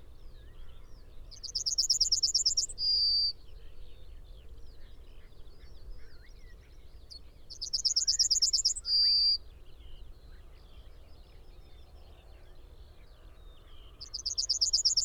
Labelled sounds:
Yellowhammer (Emberiza citrinella)
- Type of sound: song